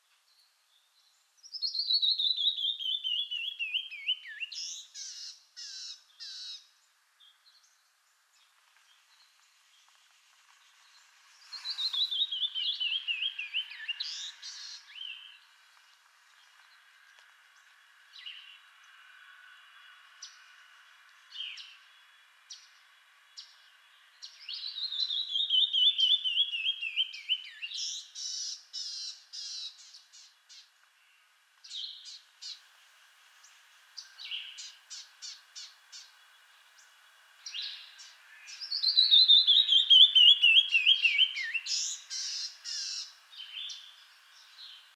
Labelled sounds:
Canyon Wren (Catherpes mexicanus)
- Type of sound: song